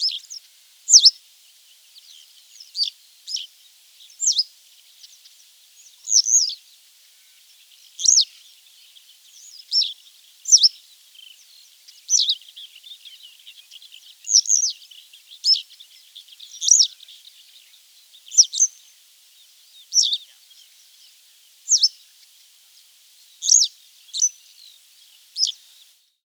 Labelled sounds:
Western Yellow Wagtail (Motacilla flava)
- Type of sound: Call